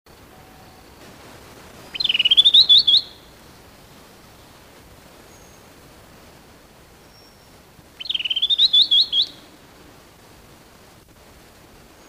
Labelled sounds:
Grey-bellied Wren-Babbler (Spelaeornis reptatus)
- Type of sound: song
- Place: Doi Kajela, Umphang Wildlife Sanctuary, Tak Province, Thailand
- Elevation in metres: 2100
- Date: 2001-04-24 18:00